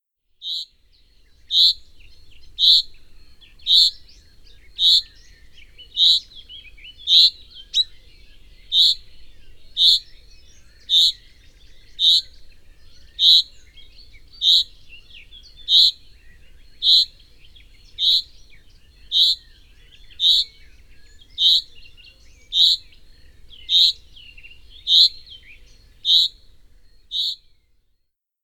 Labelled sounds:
Common Chaffinch (Fringilla coelebs)
- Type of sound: call
- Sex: male
- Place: Verona, Veneto, Italy
- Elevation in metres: 70
- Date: 2012-05-27 05:00